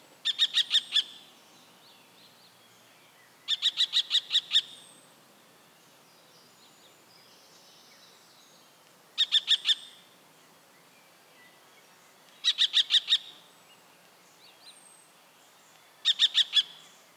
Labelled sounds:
Common Kestrel (Falco tinnunculus)
- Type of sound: alarm call
- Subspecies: tinnunculus
- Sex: female
- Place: Paslières, Puy-de-Dôme, Auvergne-Rhône-Alpes, France
- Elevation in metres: 400
- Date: 2019-06-02 09:00
- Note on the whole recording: Female Common Kestrel (Ermengard) perched on a tall tree not far from her nest and getting mobbed by Barn Swallows, whose colony is also close. Background noises: unrelated crow drama Distance: <15m Equipment: Tascam DR-100mkIII + Sennheiser ME66/K6 + Rycote Windjammer Edits: -6dB high-pass filter at 900Hz